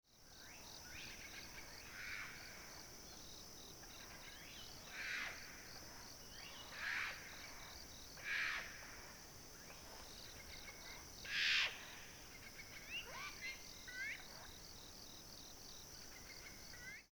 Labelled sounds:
White-winged Magpie (Urocissa whiteheadi)
- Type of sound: call, dawn song, flight call, song
- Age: adult
- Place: Nong Gang, GuangXi, 广西, China
- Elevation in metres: 1000
- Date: 2024-02-11 16:00
- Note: 黄昏,一处陡峭悬崖,将近十只白翅蓝鹊在山体周围盘旋,后栖息在茂密树枝中。